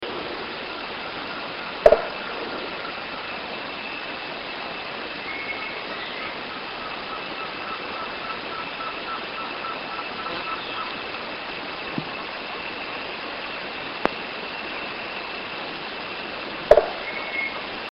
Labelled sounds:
Robust Woodpecker (Campephilus robustus)
- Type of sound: call
- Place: Gleba maior Reserva Biológica Estadual do Sassafrás, Doutor Pedrinho, Santa Catarina, Brazil
- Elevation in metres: 920
- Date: 2007-10-07 8:56